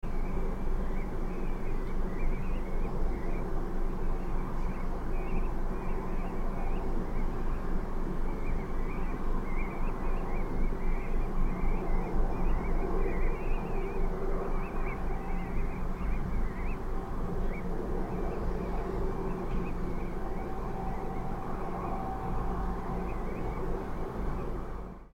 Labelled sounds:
Common Ringed Plover (Charadrius hiaticula)
- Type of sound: nocturnal flight call
- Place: Pihlajamäki, Helsinki, Uusimaa, Finland
- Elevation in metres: 40
- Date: 2022-08-10 00:53